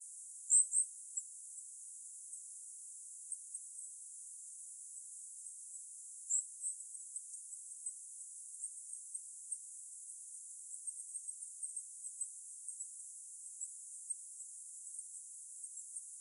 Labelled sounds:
Goldcrest (Regulus regulus)
- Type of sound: call
- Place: Siebentischwald, Augsburg, Bavarian Swabia, Bavaria, Germany
- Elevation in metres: 500
- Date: 2014-12-15 08:00